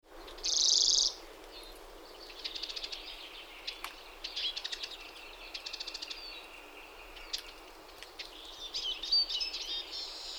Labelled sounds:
Common Redpoll (Acanthis flammea)
- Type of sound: call
- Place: Gmina Lipowiec Kościelny, mławski, mazowieckie, Poland
- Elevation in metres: 170
- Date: 2017-03-26 08:30